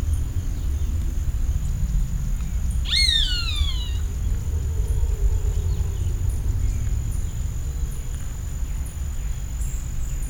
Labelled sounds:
Roadside Hawk (Rupornis magnirostris)
- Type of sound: song